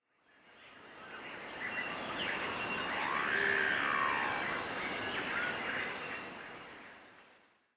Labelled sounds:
Wattled Guan (Aburria aburri)
- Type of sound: song
- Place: Finca La Garantía, Vereda Brisas del Tonce, Chameza, Casanare, Colombia
- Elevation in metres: 1800
- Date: 2015-04-08 05:50